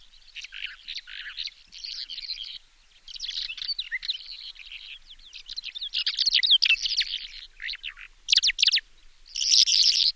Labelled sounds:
Bimaculated Lark (Melanocorypha bimaculata)
- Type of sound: song